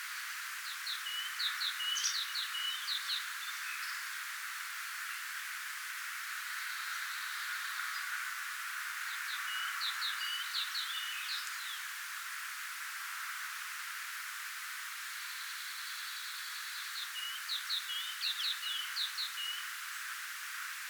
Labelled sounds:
Great Tit (Parus major)
- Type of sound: song
- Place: Rechka Mishiha village at Baikal Ringing Station, Tankhoy, Irkutsk, Russian Federation
- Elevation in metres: 461
- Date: 2018-05-26 06:00